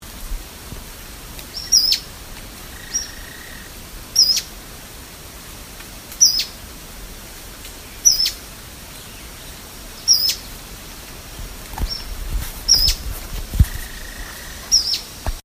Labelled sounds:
Grey-bellied Spinetail (Synallaxis cinerascens)
- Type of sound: call
- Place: Parque Provincial Cruce Caballero, San Pedro, Misiones, Argentina
- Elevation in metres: 650
- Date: 2016-12-16 12:30
- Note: About 15ft from trail in understory of Araucaria forest. Amplified with Audacity